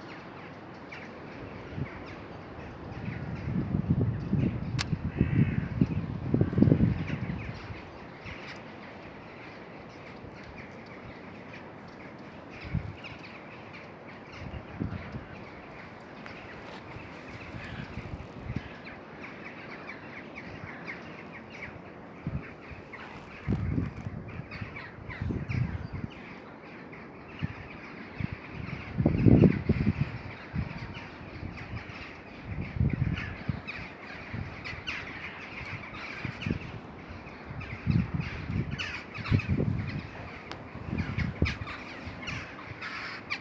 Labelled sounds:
Western Jackdaw (Coloeus monedula)
- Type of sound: song